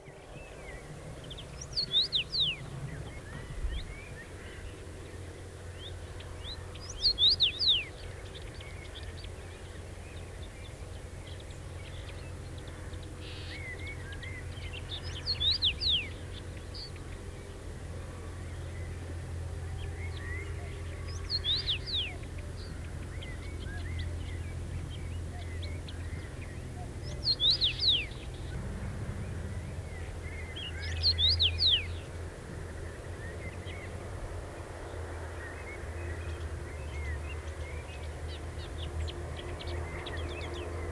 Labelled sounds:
Common Rosefinch (Carpodacus erythrinus)
- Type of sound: song
- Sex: male
- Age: adult
- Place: Sundet, Faaborg-Midtfyn Municipality, Region of Southern Denmark, Denmark
- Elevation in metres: 0
- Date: 2000-06-03 06:30